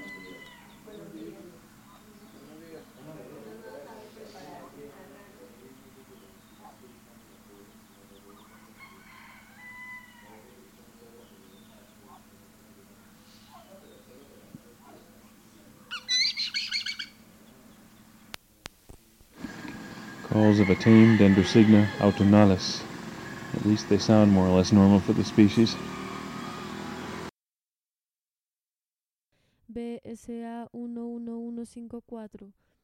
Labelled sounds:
Black-bellied Whistling Duck (Dendrocygna autumnalis)